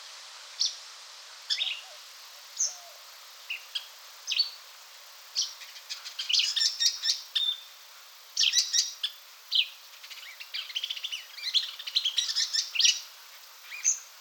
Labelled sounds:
Yellow-green Vireo (Vireo flavoviridis)
- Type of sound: song
- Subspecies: flavoviridis
- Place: Marathon, Brewster County, Texas, United States
- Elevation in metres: 1200
- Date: 2020-07-01 16:43